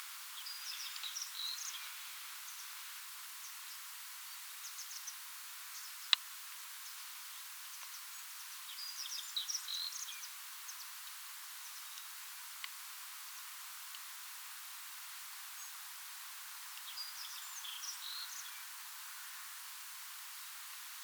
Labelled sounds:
Black-faced Bunting (Emberiza spodocephala)
- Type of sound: song
- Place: Rechka Mishiha village at Baikal Ringing Station, Tankhoy, Irkutsk, Russian Federation
- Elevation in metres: 461
- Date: 2018-05-26 06:31